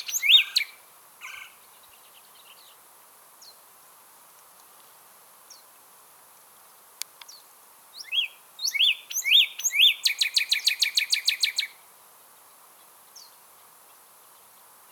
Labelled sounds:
Northern Cardinal (Cardinalis cardinalis)
- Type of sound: song